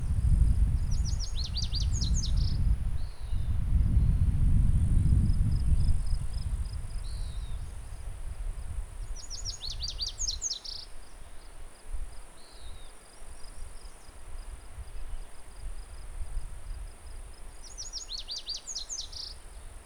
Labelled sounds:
Indigo Bunting (Passerina cyanea)
- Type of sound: song
- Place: Washington (near Selah), Yakima County, Washington, United States
- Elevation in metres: 750
- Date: 2017-06-18 14:30
- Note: Unmodified recording of a naturally singing vagrant Indigo Bunting. Bird was perched in a standing dead tree. This bird is a vagrant